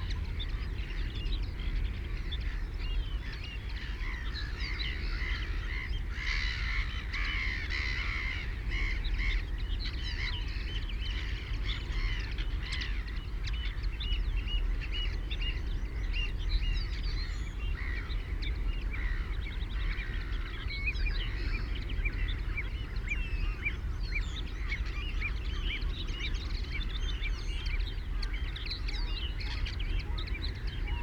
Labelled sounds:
Common Linnet (Linaria cannabina)